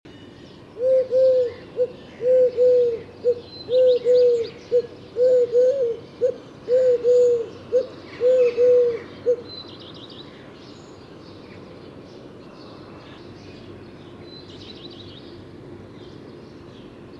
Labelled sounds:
Eurasian Collared Dove (Streptopelia decaocto)
- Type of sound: song
- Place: Hjo, Västergötland, Sweden
- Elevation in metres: 110
- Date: 2012-06-05 04:41